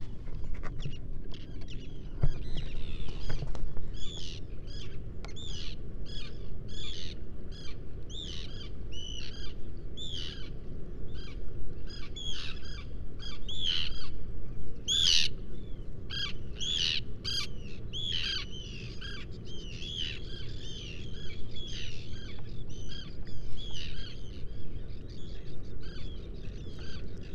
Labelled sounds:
Arctic Tern (Sterna paradisaea)
- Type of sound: flight call
- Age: adult
- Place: Carne, Wexford, County Wexford, Ireland
- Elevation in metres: 0
- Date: 2022-07-17 16:30
- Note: Flock calls